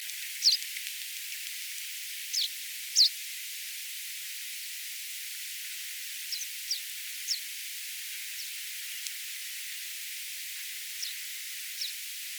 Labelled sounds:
Berthelot's Pipit (Anthus berthelotii)
- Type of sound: call
- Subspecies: madeirensis
- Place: Paul do Serra, Madeira, Portugal
- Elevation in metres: 1400
- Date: 2014-08-01 13:05